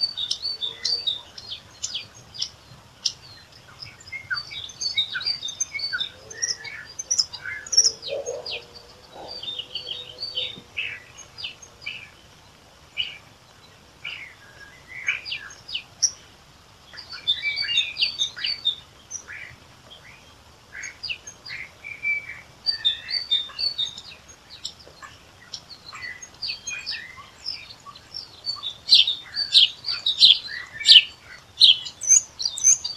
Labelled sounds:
Common Starling (Sturnus vulgaris)
- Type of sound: song